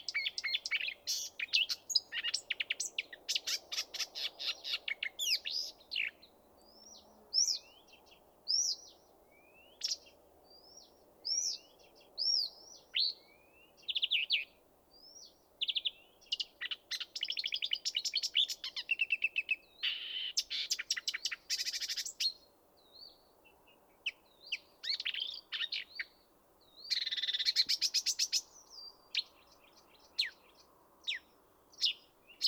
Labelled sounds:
Marsh Warbler (Acrocephalus palustris)
- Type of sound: song